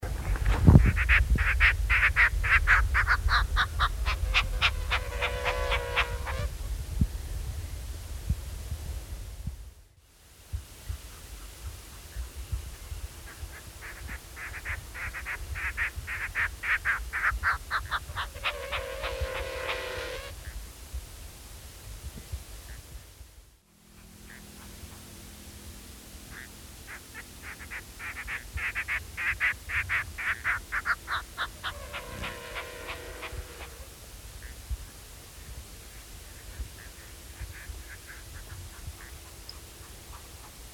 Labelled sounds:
Imperial Snipe (Gallinago imperialis)
- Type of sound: song
- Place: Zamora-Chinchipe: Reserva Tapichalaca páramo, Ecuador
- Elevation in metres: 3030
- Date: 2004-01-29 18:50
- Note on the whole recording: Treeline